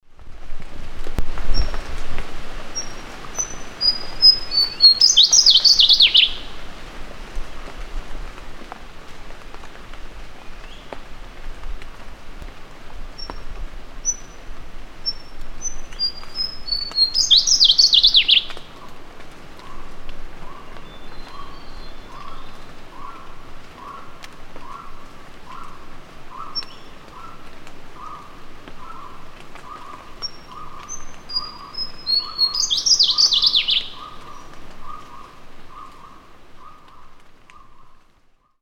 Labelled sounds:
Slaty-bellied Tesia (Tesia olivea)
- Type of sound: song
- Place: KM37.5 Jeep Track, Doi Inthanon National Park, Thailand
- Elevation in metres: 1700
- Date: 2014-07-07 17:00